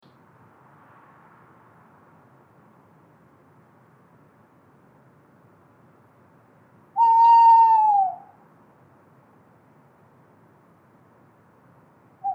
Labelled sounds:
Tawny Owl (Strix aluco)
- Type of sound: call, song
- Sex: male
- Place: Danderyd Municipality, Stockholms län, Sweden
- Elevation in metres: 40
- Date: 2022-08-26 00:30
- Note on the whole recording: Slight noise reduction and High-pass filter at 80Hz. Clear harsh-free voice and only one "middle note" is very likely a male. Sennheiser MKE-600/Zoom F2